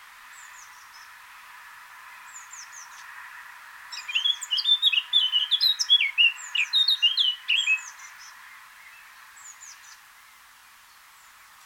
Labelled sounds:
Eurasian Blackcap (Sylvia atricapilla)
- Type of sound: song